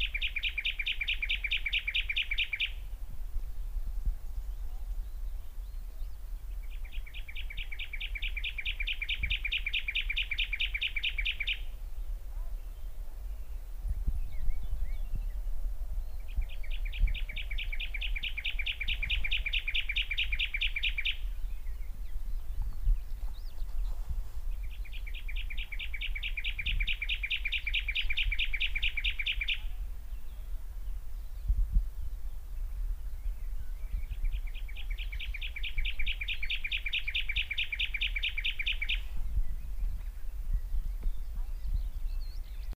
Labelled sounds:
Bangwa Forest Warbler (Bradypterus bangwaensis)
- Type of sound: song